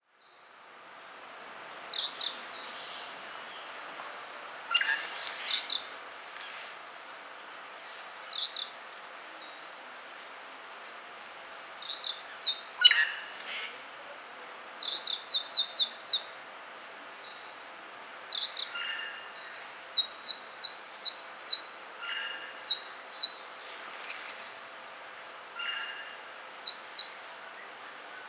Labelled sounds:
Temminck's Sunbird (Aethopyga temminckii)
- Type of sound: call
- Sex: male
- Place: Kinabalu Park Hotel, Kinabalu Park, Ranau, Sabah, Malaysia
- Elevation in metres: 1600
- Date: 2017-12-28 14:52
- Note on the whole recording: This individual was quite vocal throughout our 3-day stay, with a territory that seemed to encompass the parking lot and flower bushes surrounding the cottages. Also see XC398703 & XC398705